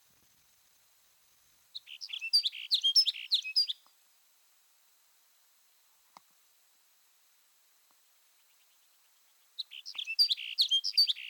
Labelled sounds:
Bell's Sparrow (Artemisiospiza belli)
- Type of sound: song